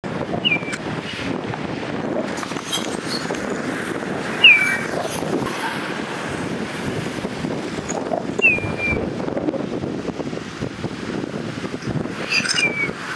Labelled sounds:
Grey Plover (Pluvialis squatarola)
- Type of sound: flight call, song
- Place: Arquipelago de Fernando de Noronha, Pernambuco, Brazil
- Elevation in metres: 70
- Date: 2018-08-09 6:59